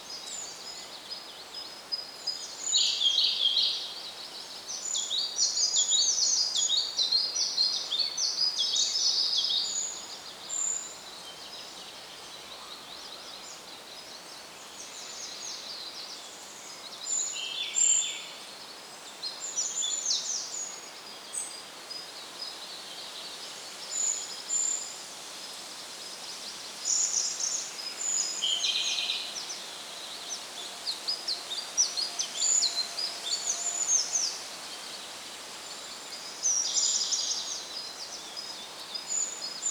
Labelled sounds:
Common Chiffchaff (Phylloscopus collybita)
- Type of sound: song